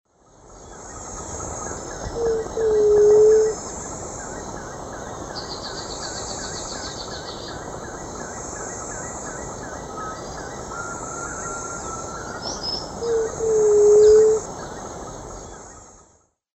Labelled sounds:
White-tipped Dove (Leptotila verreauxi)
- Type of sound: song
- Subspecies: decipiens
- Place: Orellana: river island at Añangu, Ecuador
- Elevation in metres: 220